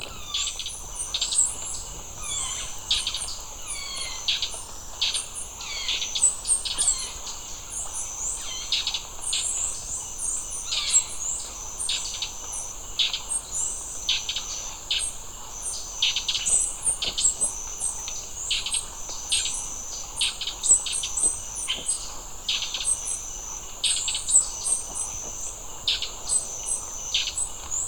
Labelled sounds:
Fulvous-crested Tanager (Tachyphonus surinamus)
- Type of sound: call
- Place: Sao Gabriel da Cachoeira area, Amazonas, Brazil
- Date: 2006-07-22 15:00
- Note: ID certainty 100%. (Archiv. tape 393 side A track 32 seq. B)